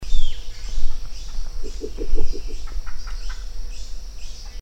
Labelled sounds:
Spectacled Owl (Pulsatrix perspicillata)
- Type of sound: call
- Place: Chan Chich lodge, Belize
- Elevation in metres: 140
- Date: 2019-03-05 06:05